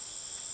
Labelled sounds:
Brilliant-thighed Poison Frog (Allobates femoralis)